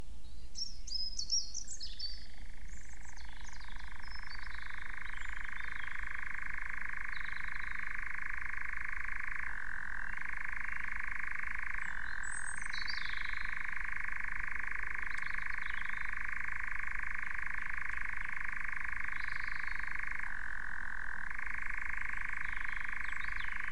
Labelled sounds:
European Nightjar (Caprimulgus europaeus)
- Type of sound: call, song
- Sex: male
- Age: adult
- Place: Bishops Wood, near Chipnall, Shropshire/Staffordshire, England, United Kingdom
- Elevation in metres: 140
- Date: 2020-06-01 03:30
- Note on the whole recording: Song, wing clap and calls (display)